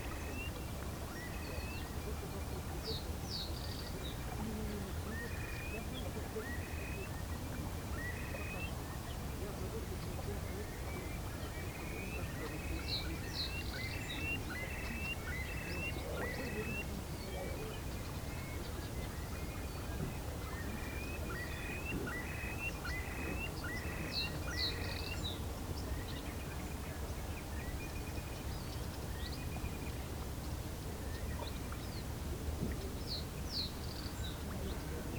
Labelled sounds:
Common Reed Bunting (Emberiza schoeniclus)
- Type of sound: song